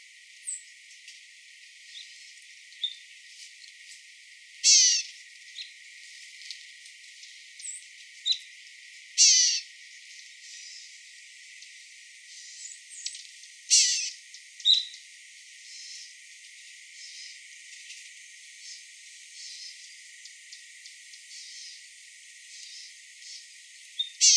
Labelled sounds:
Blue-grey Gnatcatcher (Polioptila caerulea)
- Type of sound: call